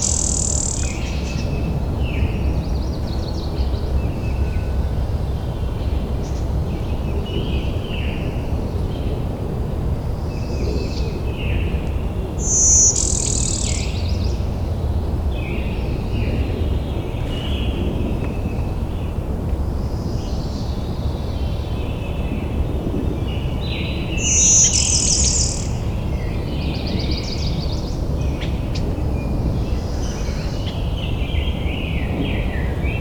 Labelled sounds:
Blue-winged Warbler (Vermivora cyanoptera)
- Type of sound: song